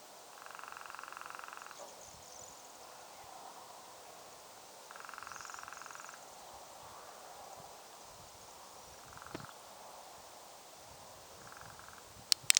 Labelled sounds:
Lesser Spotted Woodpecker (Dryobates minor)
- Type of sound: drumming
- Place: Monegros (near Villanueva de Sigena), Huesca, Aragon, Spain
- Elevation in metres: 190
- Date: 2023-02-11 09:00